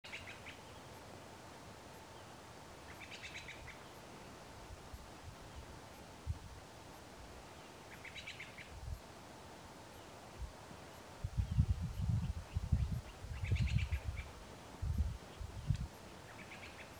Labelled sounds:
American Robin (Turdus migratorius)
- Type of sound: song
- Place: Saltillo, Coahuila de Zaragoza, Mexico
- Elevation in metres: 2400
- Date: 2018-02-14 08:30
- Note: Sound extracted from video. Habitat: Pine forest. Unknown sex